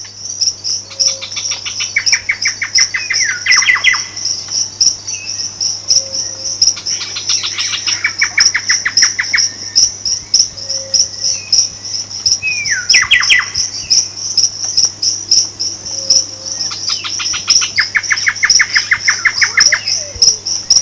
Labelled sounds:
Chattering Gnatwren (Ramphocaenus sticturus)
- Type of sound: song
- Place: Peru Cocha Cashu Biological Station, Manu National Park, Peru
- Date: 2001-09-25